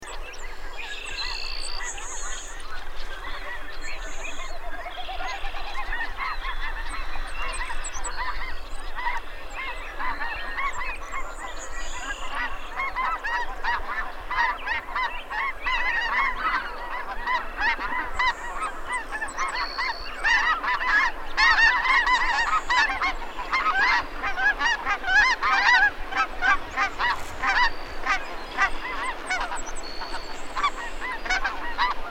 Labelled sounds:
Snow Goose (Anser caerulescens)
- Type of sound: flight call
- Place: 3 km south of Fishing Lake, SK, Canada
- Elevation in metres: 3
- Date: 2013-05-16 07:48